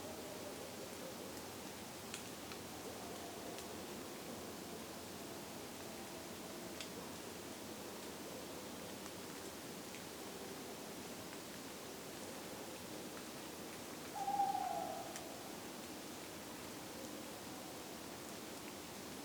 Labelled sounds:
Tawny Owl (Strix aluco)
- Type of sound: song